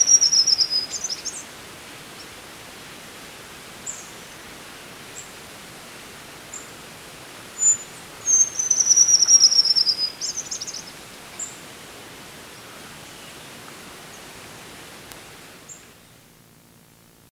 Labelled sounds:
Bluish Flowerpiercer (Diglossa caerulescens)
- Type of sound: song